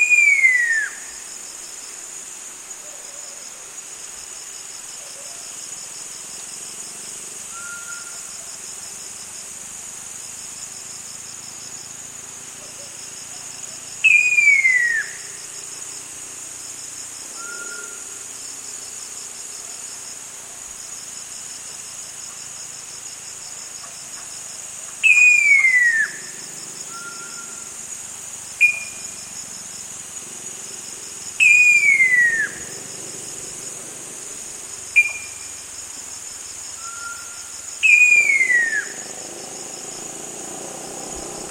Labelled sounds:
Great Eared Nightjar (Lyncornis macrotis)
- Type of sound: song